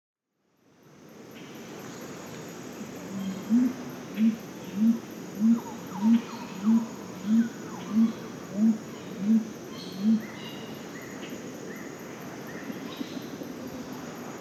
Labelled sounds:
Pinon's Imperial Pigeon (Ducula pinon)
- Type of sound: song
- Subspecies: pinon
- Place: near Marandan Weser, Batanta, Indonesia
- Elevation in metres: 30
- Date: 2019-08-24 08:00